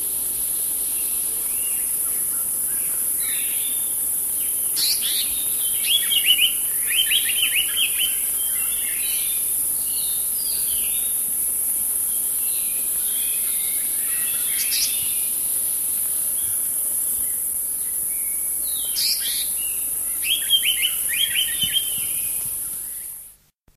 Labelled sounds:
African Paradise Flycatcher (Terpsiphone viridis)
- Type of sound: Song&call